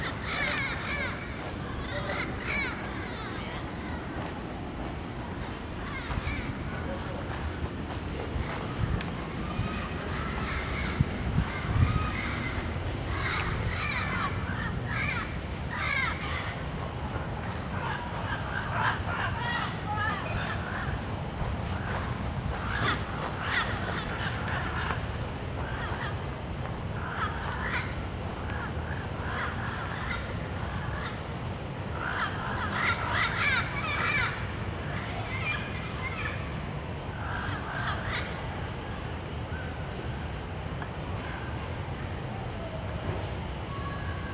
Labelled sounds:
Yellow-naped Amazon (Amazona auropalliata)
- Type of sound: song
- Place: Guatemala, Guatemala
- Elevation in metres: 1500
- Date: 2016-10-20 07:00
- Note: Un grupo de 8 individuos llegó volando al lugar a alimentarse en un árbol de Eucalipto